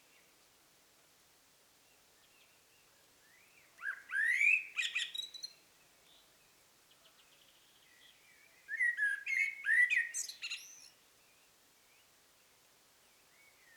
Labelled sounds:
Common Blackbird (Turdus merula)
- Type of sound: song